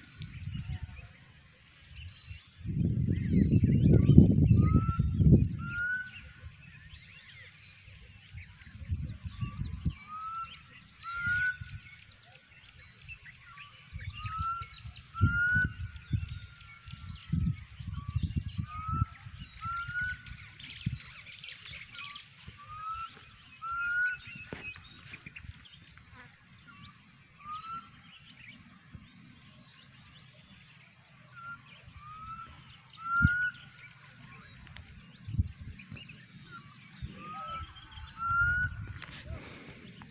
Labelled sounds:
Black Cuckoo (Cuculus clamosus)
- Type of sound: song